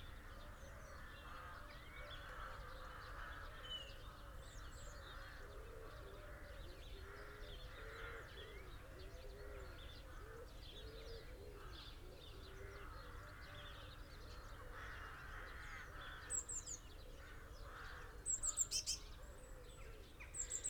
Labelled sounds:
Rook (Corvus frugilegus)